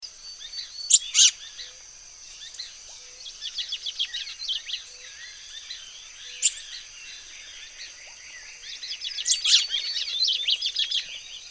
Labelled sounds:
Scarlet-rumped Tanager (Ramphocelus passerinii)
- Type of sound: call
- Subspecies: costaricensis
- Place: Las Esquinas Rainforest Lodge, Puntarenas, Costa Rica
- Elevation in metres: 50
- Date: 2011-02-07 06:10
- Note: natural vocalization; calls from a male bird